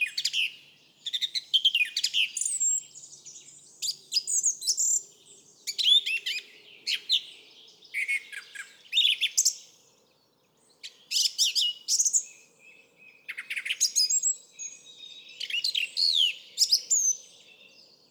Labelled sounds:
Song Thrush (Turdus philomelos)
- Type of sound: song